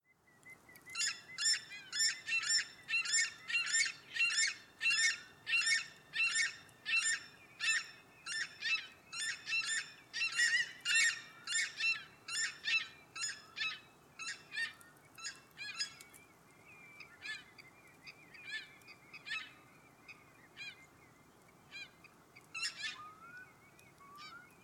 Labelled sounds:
Lesser White-fronted Goose (Anser erythropus)
- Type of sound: call
- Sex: male
- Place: Ammarnas, Swedish Lapland, Sweden
- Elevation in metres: 420
- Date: 2020-05-31 22:30
- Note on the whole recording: Recorded at pre-breeding staging site